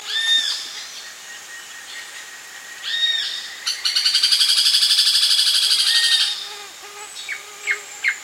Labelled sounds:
Little Woodpecker (Veniliornis passerinus)
- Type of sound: song
- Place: Matoury, La Levée, French Guiana
- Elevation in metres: 10
- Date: 2018-09-18 09:00